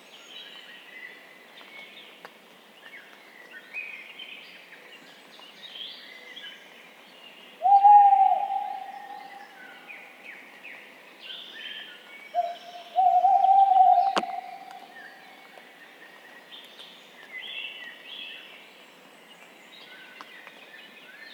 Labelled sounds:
Tawny Owl (Strix aluco)
- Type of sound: song